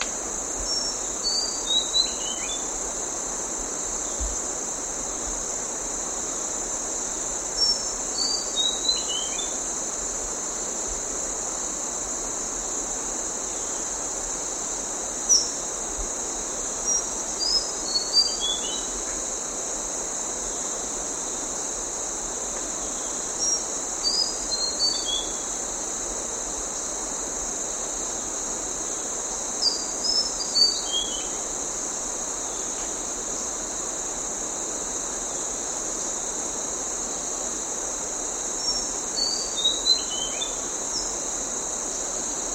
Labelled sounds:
Sulawesi Fantail (Rhipidura teysmanni)
- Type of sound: song
- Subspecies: toradja
- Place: Sulawesi; Lore Lindu NP, near Dongi-dongi, Indonesia
- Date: 2000-04-06
- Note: Previously published on AVoCet as AV5588. Certainty: 100%. ID determined by: not specifically indicated; recordist normally sees birds recorded and indicates if any question. GPS: Xeno-canto